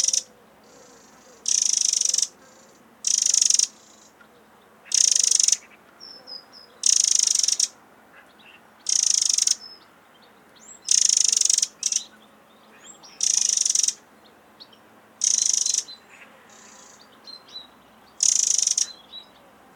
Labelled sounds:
Eurasian Wren (Troglodytes troglodytes)
- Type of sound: alarm call